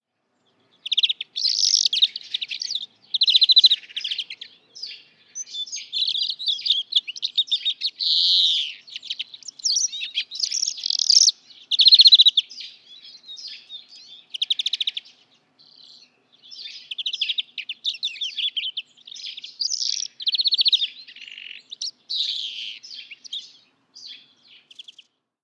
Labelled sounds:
European Greenfinch (Chloris chloris)
- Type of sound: song
- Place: Umeå stad, Västerbottens län, Sweden
- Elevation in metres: 10
- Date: 2022-02-25 12:00